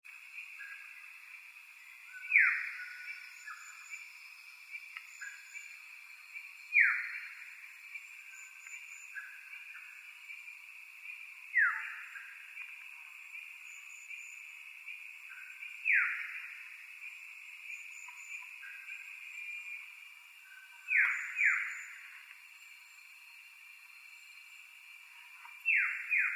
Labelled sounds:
Cayenne Jay (Cyanocorax cayanus)
- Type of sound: song
- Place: Mount Galbao - French Guiana, French Guiana
- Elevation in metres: 250
- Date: 2011-08-26 6:30